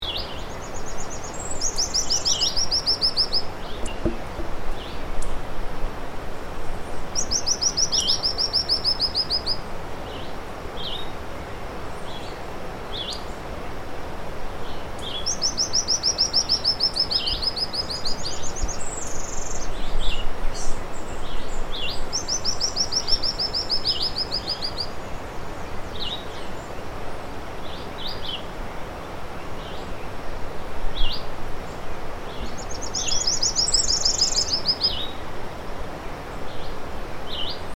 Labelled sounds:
Tropical Gnatcatcher (Polioptila plumbea)
- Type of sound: song
- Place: Sabanalarga, Antioquia, Colombia
- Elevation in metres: 750
- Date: 2017-06-18 08:00
- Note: Same pair as XC405875 but after 4 minutes